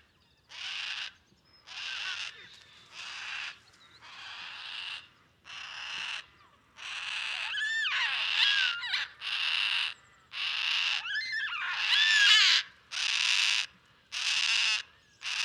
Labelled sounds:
Yellow-tailed Black Cockatoo (Zanda funerea)